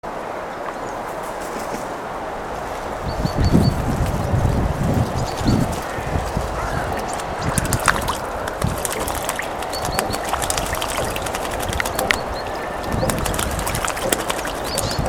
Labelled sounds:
Hooded Crow (Corvus cornix)
- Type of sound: call
- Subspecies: cornix
- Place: Cheboksary, gorod Cheboksary, Chuvashskaya Respublika, Russian Federation
- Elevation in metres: 70
- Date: 2015-01-05 12:00